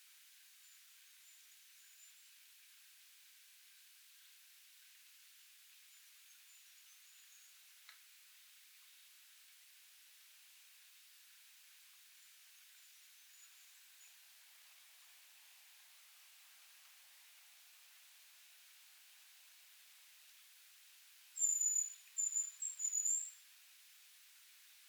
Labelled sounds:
Hazel Grouse (Tetrastes bonasia)
- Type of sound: song